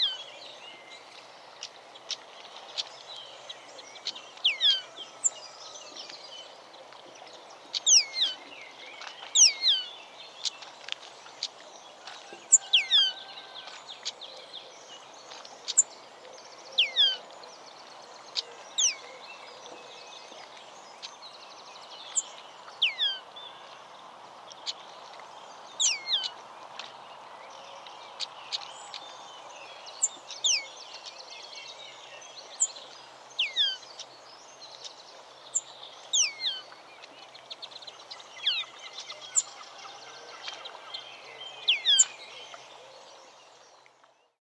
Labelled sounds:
Common Linnet (Linaria cannabina)
- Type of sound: call